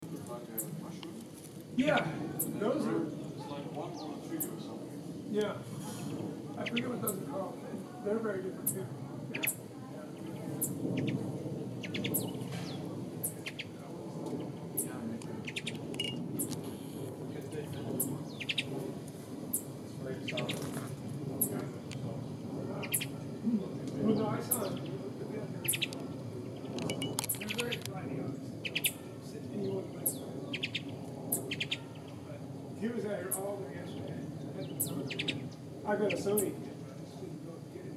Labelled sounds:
Tooth-billed Tanager (Piranga lutea)
- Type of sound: call
- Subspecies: testacea
- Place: Panamá, Panamá, Provincia de Panamá, Panama
- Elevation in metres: 800
- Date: 2021-11-24 07:59